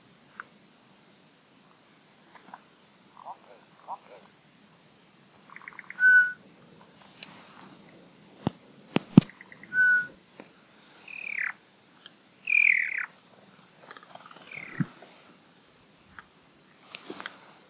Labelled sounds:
Bokmakierie (Telophorus zeylonus)